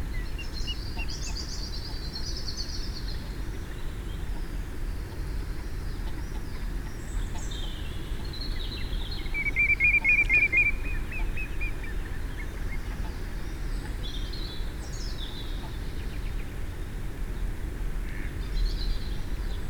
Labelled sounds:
Greylag Goose (Anser anser)
- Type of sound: call